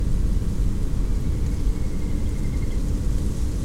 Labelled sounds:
Little Grebe (Tachybaptus ruficollis)
- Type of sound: nocturnal flight call
- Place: Moeskroen, Henegouwen, Waals Gewest, Belgium
- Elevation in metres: 40
- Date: 2020-05-06 23:00